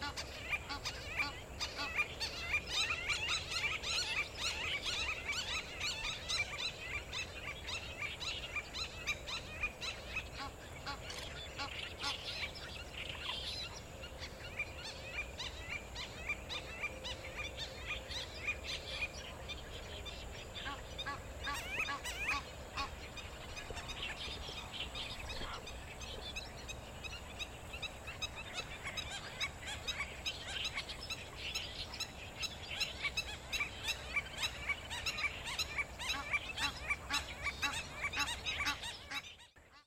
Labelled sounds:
White-tailed Lapwing (Vanellus leucurus)